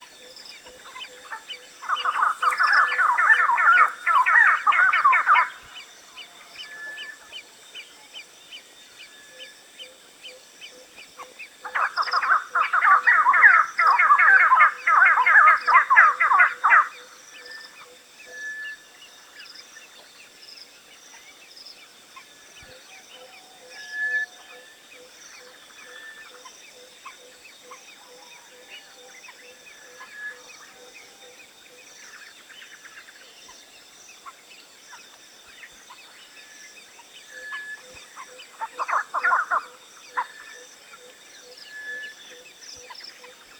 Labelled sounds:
Red-tailed Leaflove (Phyllastrephus scandens)
- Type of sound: song
- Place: Ahlon-Sassanou area, Plateaux, Togo
- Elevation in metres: 440
- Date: 2014-03-22 06:10
- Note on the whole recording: Three birding singing together. Recorded with Olympus LS-11 and Sennheiser ME67